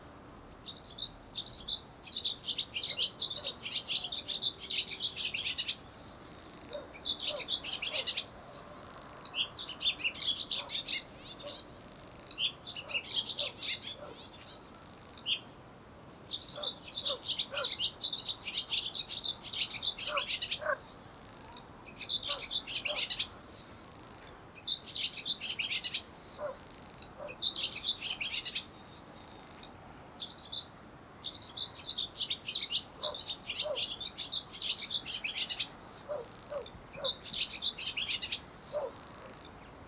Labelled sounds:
Barn Swallow (Hirundo rustica)
- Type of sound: call
- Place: Sovata, Orașul Sovata, Județul Mureș, Romania
- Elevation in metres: 460
- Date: 2022-05-01 09:57